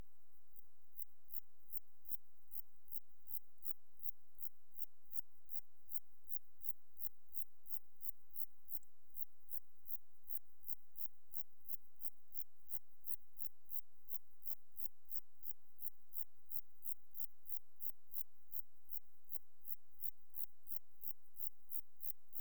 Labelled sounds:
Basque Bush-cricket (Zeuneriana abbreviata)
- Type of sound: calling song
- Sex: male
- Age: adult
- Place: (Pyrénées Atlantiques) Buzy, Tourbiere d’ Ourte et Serruse, 8-VIII-2020 – loc 1, France
- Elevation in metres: 368
- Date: 2020-08-08 12:02